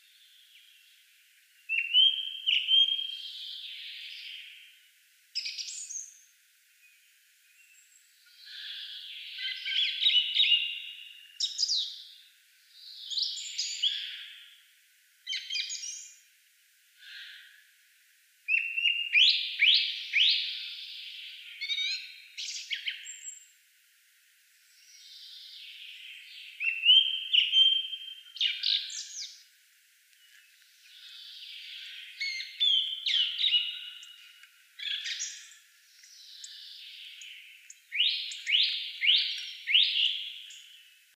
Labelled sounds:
Song Thrush (Turdus philomelos)
- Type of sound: song